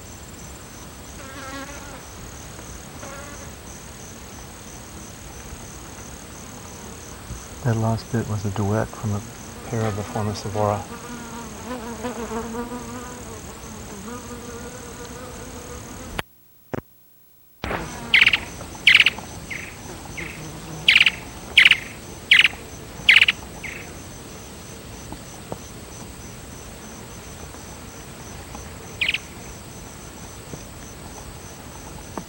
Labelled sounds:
Rusty-backed Antwren (Formicivora rufa)
- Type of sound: song